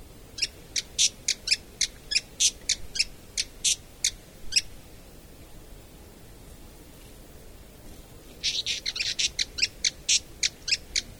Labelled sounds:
Hooded Visorbearer (Augastes lumachella)
- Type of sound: song